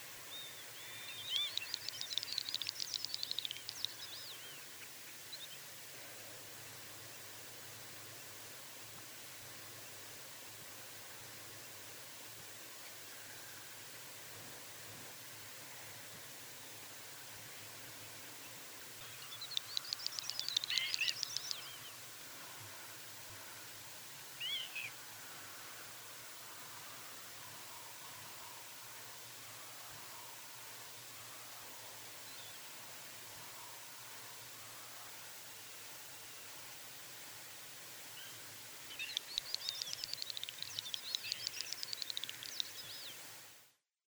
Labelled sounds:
Great Snipe (Gallinago media)
- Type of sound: song